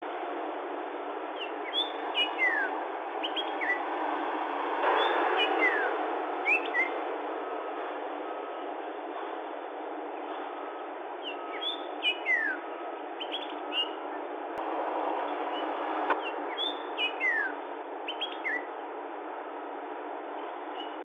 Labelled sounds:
Cinnamon-bellied Saltator (Saltator grandis)
- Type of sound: call, song
- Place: AV. El Espino, Antiguo Cuscatlán, La Libertad, El Salvador
- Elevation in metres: 900
- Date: 2015-05-05 15:00